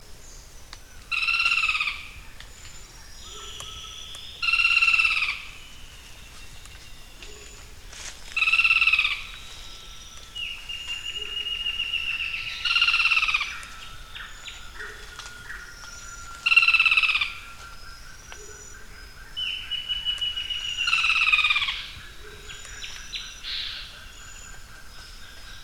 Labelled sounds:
Chestnut-crowned Foliage-gleaner (Automolus rufipileatus)
- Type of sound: song
- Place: Rio Cristalino Jungle Lodge, Mato Grosso, Brazil
- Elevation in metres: 200
- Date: 2005-07-25 06:45
- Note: ID certainty 100%. (Archiv. tape 375 side A track 13 seq. A)